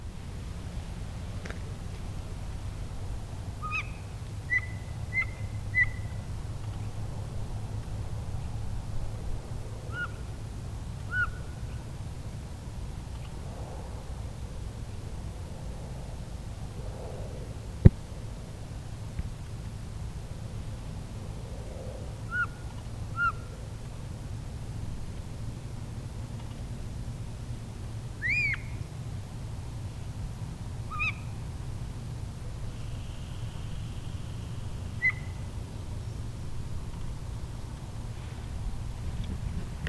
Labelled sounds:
Canada Jay (Perisoreus canadensis)
- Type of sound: call
- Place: Bozeman, Gallatin NF, Gallatin County, Montana, United States
- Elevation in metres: 2000
- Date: 2015-10-18 16:15